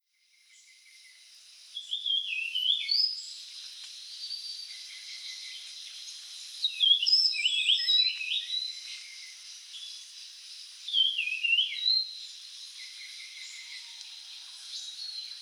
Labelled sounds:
Mountain Fulvetta (Alcippe peracensis)
- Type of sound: song
- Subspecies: peracensis
- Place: Fraser's Hill, Pahang, Malaysia
- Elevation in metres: 1310
- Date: 1988-02-13 10:30